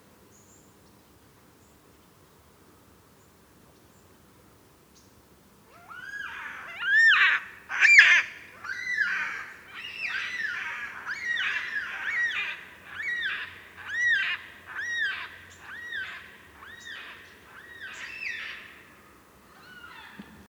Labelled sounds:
Yellow-tailed Black Cockatoo (Zanda funerea)
- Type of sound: call